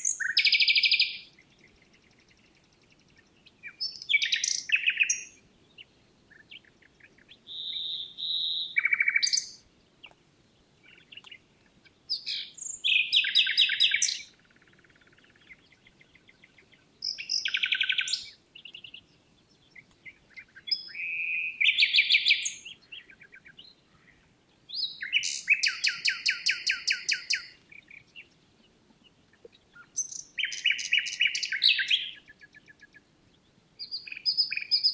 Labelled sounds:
Common Nightingale (Luscinia megarhynchos)
- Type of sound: song